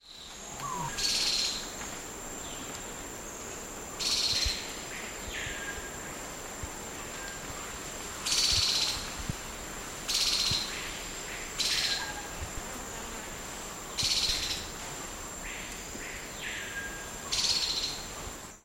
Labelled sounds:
Ferruginous-backed Antbird (Myrmoderus ferrugineus)
- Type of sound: song
- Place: Rio Grande forest reserve, Bolívar, Venezuela
- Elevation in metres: 160
- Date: 2015-02-04 00:00